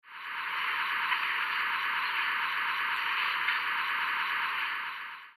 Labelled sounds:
Taveuni Silktail (Lamprolia victoriae)
- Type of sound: call
- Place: Vidawa Rainforest Hike, Vidawa, Taveuni, Fiji
- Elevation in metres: 600
- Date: 2012-06-18 09:45
- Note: Freely admitted: a lousy recording. heavily de-noised and filtered to make anything audible at all. The feeble twitter at about 1.2 sec and the 'dsk' sound at 3.5 sec in the recording where the only sounds heard from a silktail in 4 observations of the species that day. This bird sat on a twig about 10 m away looking down at us. The 'dsk' sound was uttered on take off. Recording equipment: Telinga Pro 7 stereo dat mic, sound devices 702